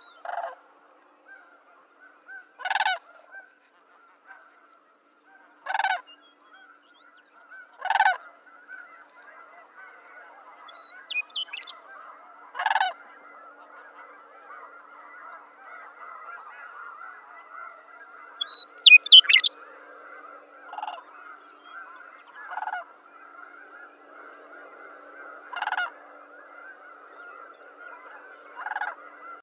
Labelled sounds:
Sandhill Crane (Antigone canadensis)